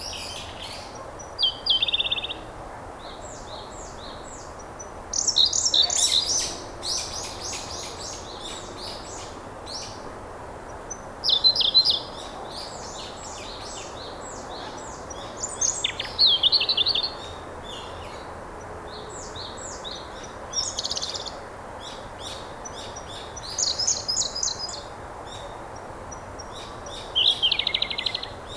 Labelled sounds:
Siberian Blue Robin (Larvivora cyane)
- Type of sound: song